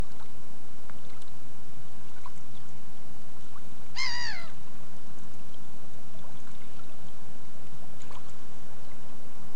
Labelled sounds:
Black-headed Gull (Chroicocephalus ridibundus)
- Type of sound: nocturnal flight call
- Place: Derrynafinnia, County Cork, Ireland
- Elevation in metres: 0
- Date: 2021-07-13 00:00